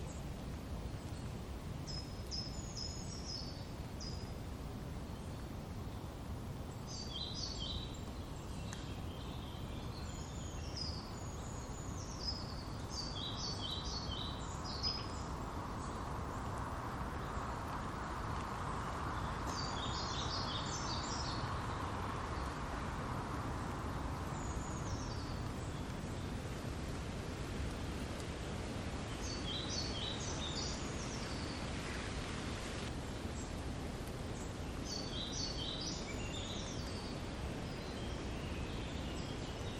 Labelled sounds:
European Pied Flycatcher (Ficedula hypoleuca)
- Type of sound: song